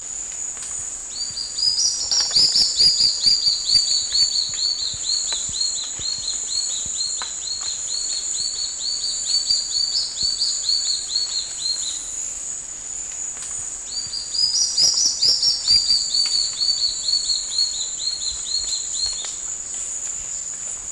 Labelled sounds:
Spot-backed Antbird (Hylophylax naevius)
- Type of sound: song
- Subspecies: naevius
- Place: km 88 area, Bolivar, Venezuela
- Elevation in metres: 100
- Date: 1994-07-04 10:30
- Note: ID certainty 100%. (Archiv. tape 11 side A track 46 seq. A)